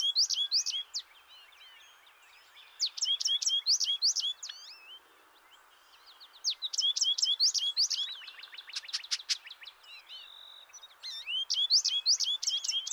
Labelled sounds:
American Goldfinch (Spinus tristis)